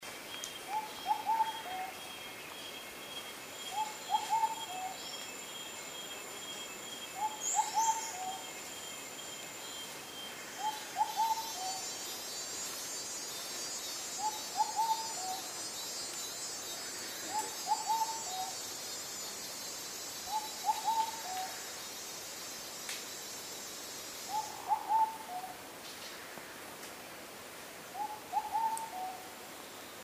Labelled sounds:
Ruddy Pigeon (Patagioenas subvinacea)
- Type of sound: song
- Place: Brownsweg, Brokopondo, Suriname
- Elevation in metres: 500
- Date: 2017-11-13 09:42